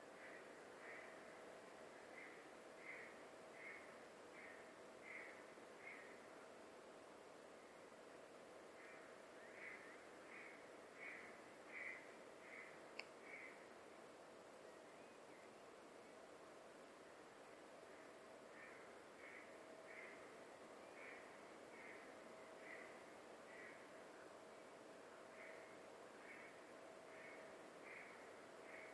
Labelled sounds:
Mallard (Anas platyrhynchos)
- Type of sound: call